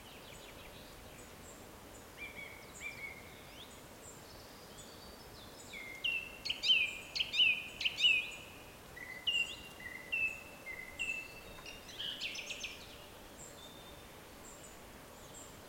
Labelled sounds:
Song Thrush (Turdus philomelos)
- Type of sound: song